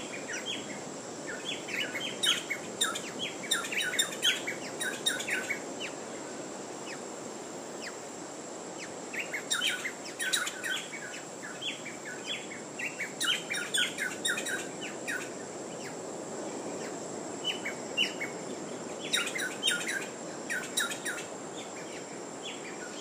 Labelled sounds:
Polynesian Wattled Honeyeater (Foulehaio carunculatus)